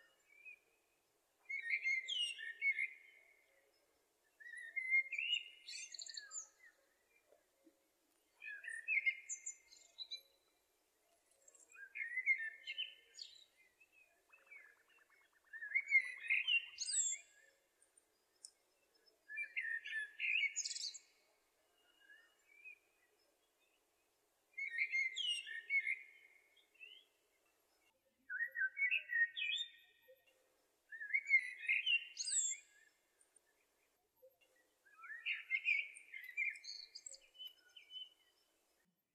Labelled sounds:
Common Blackbird (Turdus merula)
- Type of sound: dusk song